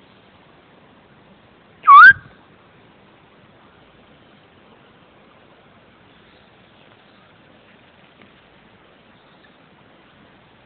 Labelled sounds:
Short-tailed Nighthawk (Lurocalis semitorquatus)